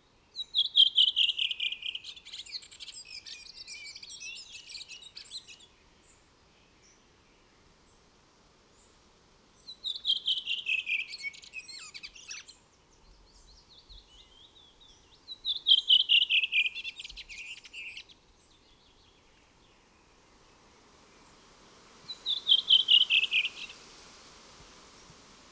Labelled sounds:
Redwing (Turdus iliacus)
- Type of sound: song